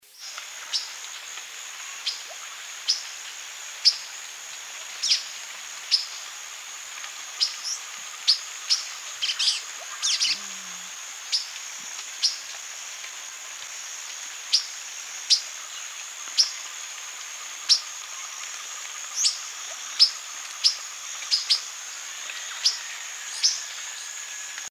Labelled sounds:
Silver-beaked Tanager (Ramphocelus carbo)
- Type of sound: call
- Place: Reserva Extrativista Alto Juruá. Pedra Pintada, Brazil
- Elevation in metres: 240
- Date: 1999-09-16 16:10
- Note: várzea forest edge